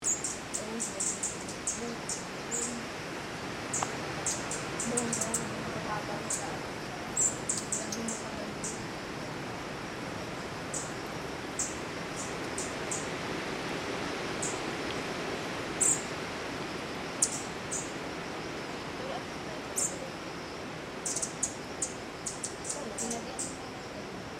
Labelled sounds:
Red-keeled Flowerpecker (Dicaeum australe)
- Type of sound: call
- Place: Tabunan, Cebu, Philippines
- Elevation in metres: 650
- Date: 2009-09-28 12:00